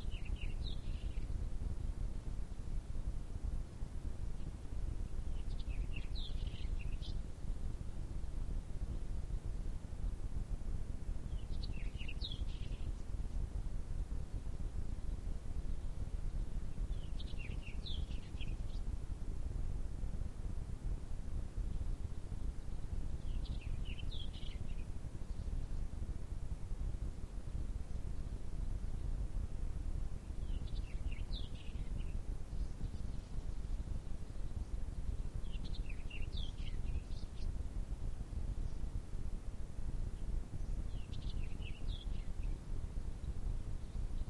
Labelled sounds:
Little Rock Thrush (Monticola rufocinereus)
- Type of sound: song